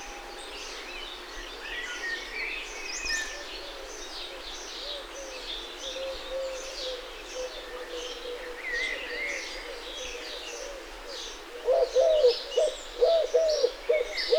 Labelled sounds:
Eurasian Collared Dove (Streptopelia decaocto)
- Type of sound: song